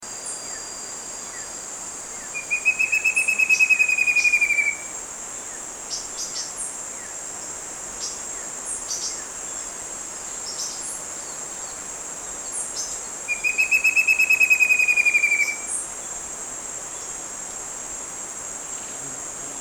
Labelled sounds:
Spot-crowned Antvireo (Dysithamnus puncticeps)
- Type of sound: song
- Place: agua clara, Buenaventura, Valle del Cauca, Colombia
- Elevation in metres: 150
- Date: 2017-08-31 08:30